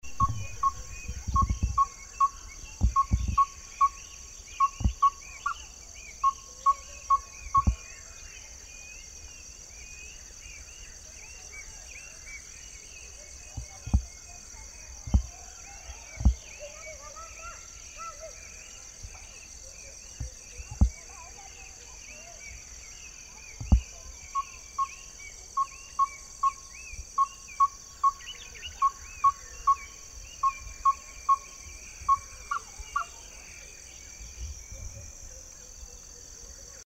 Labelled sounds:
Yellow-rumped Tinkerbird (Pogoniulus bilineatus)
- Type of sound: song
- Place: Kinjila, Angola
- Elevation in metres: 1100
- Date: 2019-09-13 10:30